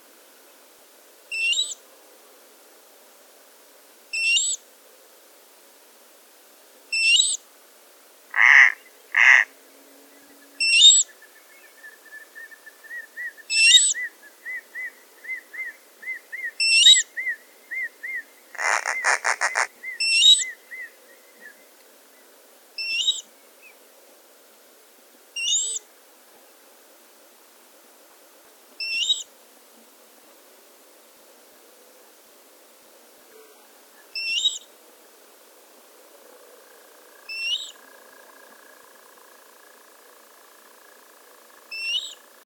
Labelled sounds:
Marsh Owl (Asio capensis)